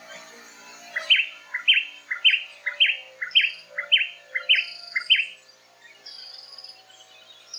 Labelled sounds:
Buff-breasted Wren (Cantorchilus leucotis)
- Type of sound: call, song
- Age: adult
- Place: Parque Nacional de Ilha Grande, São Jorge do Patrocínio, Paraná., Brazil
- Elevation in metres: 380
- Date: 2021-05-18 10:30